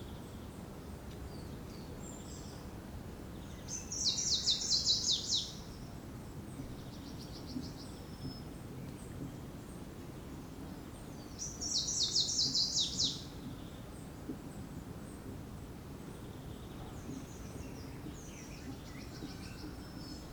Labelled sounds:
Greenish Warbler (Phylloscopus trochiloides)
- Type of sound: song